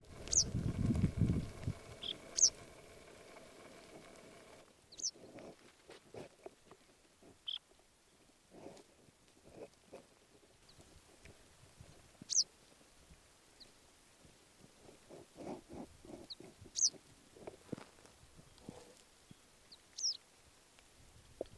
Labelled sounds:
Eastern Yellow Wagtail (Motacilla tschutschensis)
- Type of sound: call, song
- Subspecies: plexa
- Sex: male
- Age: adult
- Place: Taymylyr, Bulunsky District, Sakha Republic, Russian Federation
- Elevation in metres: 20
- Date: 2016-07-13 03:50
- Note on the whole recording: Male with supercilium